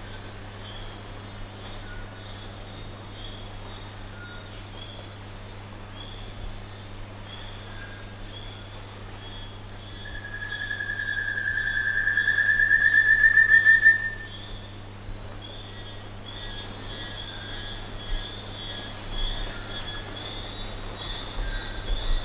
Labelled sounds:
Black-headed Antthrush (Formicarius nigricapillus)
- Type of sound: song